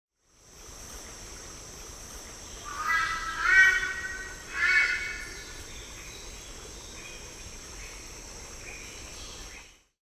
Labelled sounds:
Red-billed Brushturkey (Talegalla cuvieri)
- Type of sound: song
- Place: near Malagufuk, Klasow Valley, Sorong, Papua Barat, Indonesia
- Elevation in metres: 100
- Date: 2019-08-19 07:30